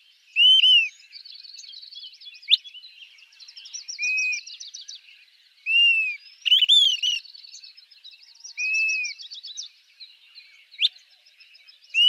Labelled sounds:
Dusky-capped Flycatcher (Myiarchus tuberculifer)
- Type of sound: dawn song